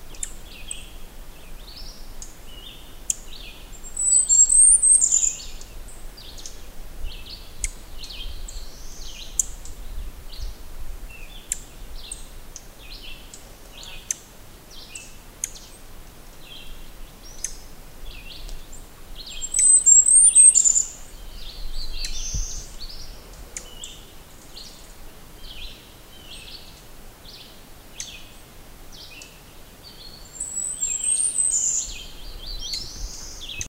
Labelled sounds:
Blackburnian Warbler (Setophaga fusca)
- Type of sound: song